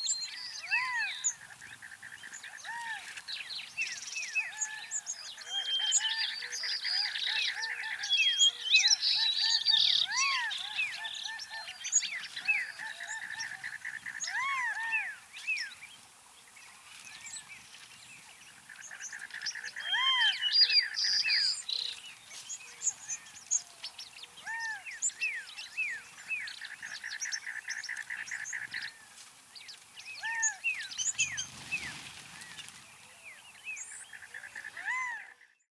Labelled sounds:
White-crowned Sparrow (Zonotrichia leucophrys)